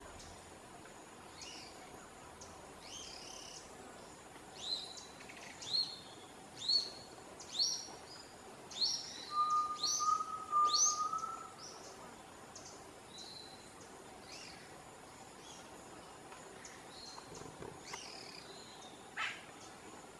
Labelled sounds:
Orange-eyed Flatbill (Tolmomyias traylori)
- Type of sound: song
- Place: Finca el Escondite, Vereda la Joya, Villagarzón, Putumayo, Colombia
- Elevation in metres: 300
- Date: 2017-12-24 11:30
- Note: Response to Play back